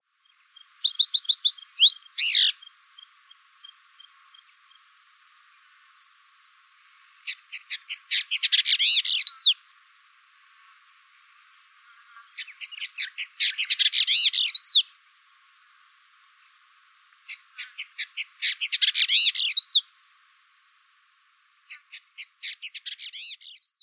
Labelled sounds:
Purple Indigobird (Vidua purpurascens)
- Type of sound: call
- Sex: male
- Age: adult
- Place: JB Marks Local Municipality (near Taaibosbult), Southern DC, North West, South Africa
- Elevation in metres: 1300
- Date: 2021-03-05 14:30
- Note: Very unexpected in this area. Calling from telephone wires